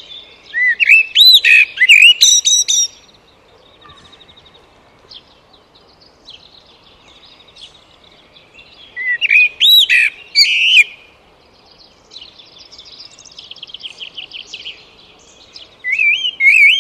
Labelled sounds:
Common Blackbird (Turdus merula)
- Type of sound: song